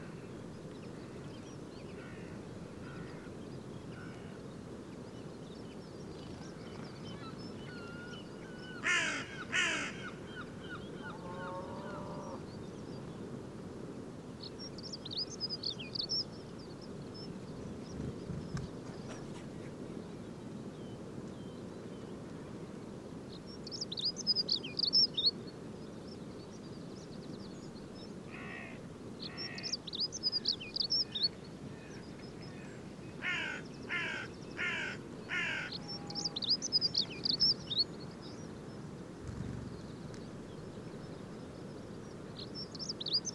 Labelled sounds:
Dunnock (Prunella modularis)
- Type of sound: song